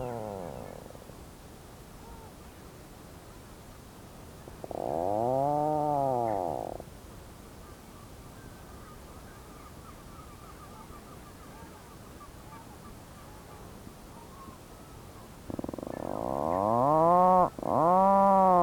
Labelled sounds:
Atlantic Puffin (Fratercula arctica)
- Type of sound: call